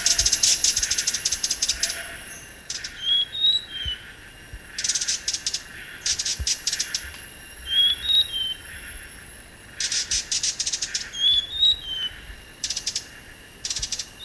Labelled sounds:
Grey-chested Jungle Flycatcher (Cyornis umbratilis)
- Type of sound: song